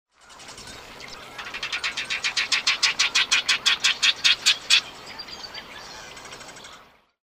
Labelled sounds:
Marsh Wren (Cistothorus palustris)
- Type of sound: call
- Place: north end of Garst Rd, Calipatria, Imperial County, California, United States
- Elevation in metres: -70
- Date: 2018-01-19 07:39